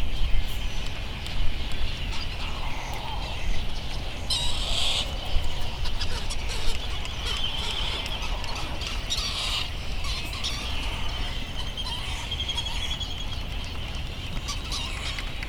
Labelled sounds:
Laysan Albatross (Phoebastria immutabilis)